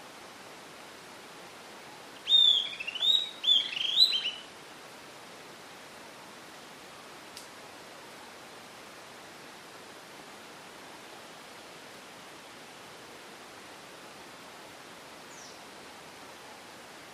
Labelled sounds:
Southern Antpipit (Corythopis delalandi)
- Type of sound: song
- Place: Belo Vale, Minas Gerais, Brazil
- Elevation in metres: 800
- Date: 2013-04-26 10:00